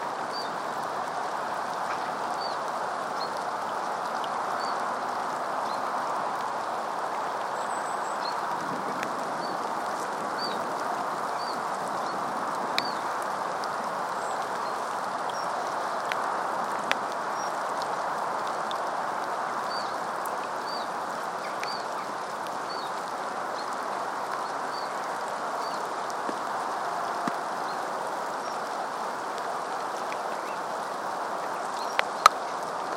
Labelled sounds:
Common Chiffchaff (Phylloscopus collybita)
- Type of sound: call
- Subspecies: tristis
- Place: Kortrijk, West-Vlaanderen, Vlaanderen, Belgium
- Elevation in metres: 40
- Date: 2016-11-23 10:50